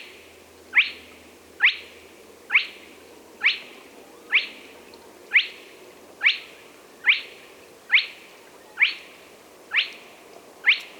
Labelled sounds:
Spotted Crake (Porzana porzana)
- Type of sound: song